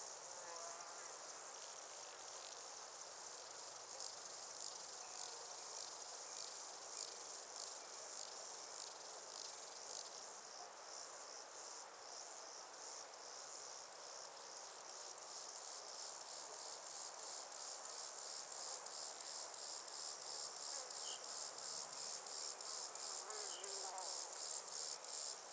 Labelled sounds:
Chorthippus mollis
- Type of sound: calling song